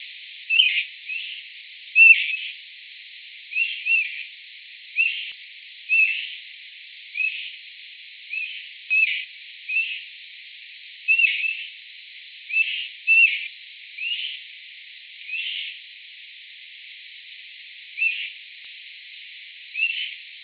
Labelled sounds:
Black-winged Kite (Elanus caeruleus)
- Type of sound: call
- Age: juvenile
- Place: Uzein, Pyrénées-Atlantiques, Aquitaine, France
- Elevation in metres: 180
- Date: 2014-09-29 11:00
- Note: Simple calls, probably from young birds